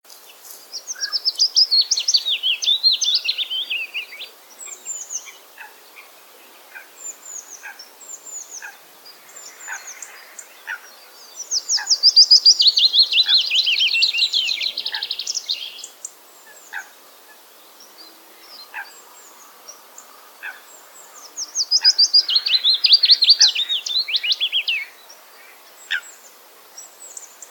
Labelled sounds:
Willow Warbler (Phylloscopus trochilus)
- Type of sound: song
- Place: Rhineland-Palatinate (near Ulmen), Rheinland-Pfalz, Germany
- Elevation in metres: 440
- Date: 2017-04-07 11:20